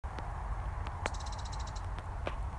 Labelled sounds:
Cetti's Warbler (Cettia cetti)
- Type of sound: alarm call
- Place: Butetown (near Cardiff), Cardiff, Wales, United Kingdom
- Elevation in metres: 10
- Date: 2017-12-10 13:00